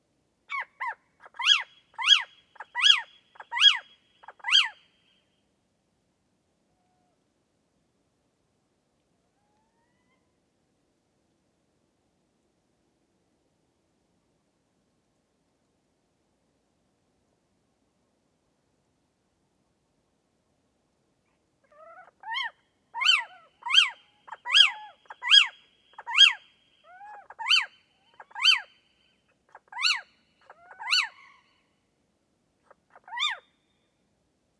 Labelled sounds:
Little Owl (Athene noctua)
- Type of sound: call
- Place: near Hessay, York, England, United Kingdom
- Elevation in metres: 20
- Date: 2023-03-20 00:30